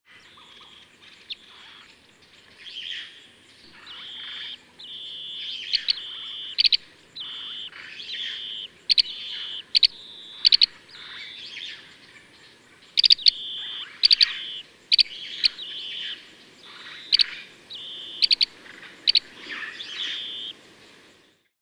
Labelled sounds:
African Green Bee-eater (Merops viridissimus)
- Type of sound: begging call, call
- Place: Janjanbureh, Janjanbureh, Central River, Gambia
- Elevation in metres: 10
- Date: 2018-06-23 11:00
- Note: Calls with higher-pitched reedy begging call of a single juvenile bird